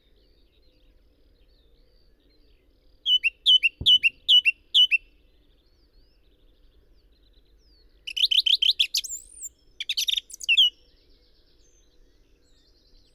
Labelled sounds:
Song Thrush (Turdus philomelos)
- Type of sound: song